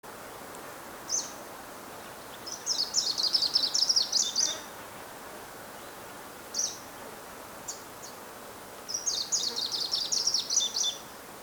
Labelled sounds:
Greenish Warbler (Phylloscopus trochiloides)
- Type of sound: call, song
- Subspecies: viridanus
- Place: Toysi, Batyrevskiy rayon, Chuvash Republic, Russian Federation
- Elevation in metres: 90
- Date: 2014-07-25 08:30